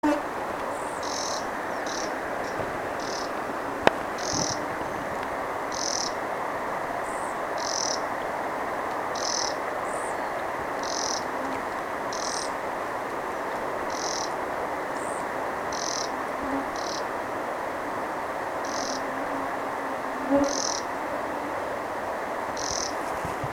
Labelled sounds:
Taiga Flycatcher (Ficedula albicilla)
- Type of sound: alarm call
- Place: Momskiy Natsional'nyy Ulus, Sakha Republic, Russian Federation
- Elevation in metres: 340
- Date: 2021-07-08 07:00